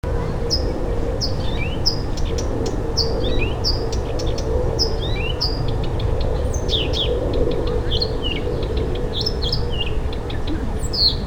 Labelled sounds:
Blyth's Reed Warbler (Acrocephalus dumetorum)
- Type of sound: song
- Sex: male
- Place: Orekhovo-Borisovo Yuzhnoye (near Moskva), Moskva, Moscow, Russian Federation
- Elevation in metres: 150
- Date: 2018-06-17 11:30
- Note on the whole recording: The bird was singing in the bush next to a small bridge across the river